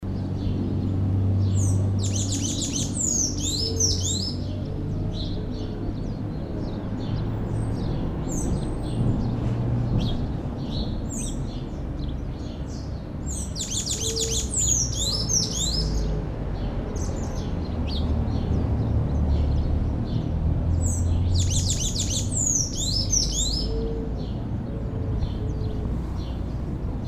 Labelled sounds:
Sayaca Tanager (Thraupis sayaca)
- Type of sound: song
- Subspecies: obscura
- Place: Salta: Capital, Salta: Ciudad del Milagro, Argentina
- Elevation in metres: 1230
- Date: 2015-11-20 06:23